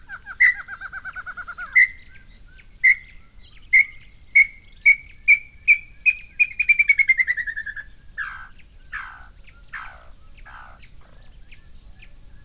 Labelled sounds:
Small-billed Tinamou (Crypturellus parvirostris)
- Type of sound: song
- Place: Lagoa Grande area, Pernambuco, Brazil
- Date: 2004-01-28 07:30
- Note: ID certainty 100%. (Archiv. tape 303 side B track 3 seq. A)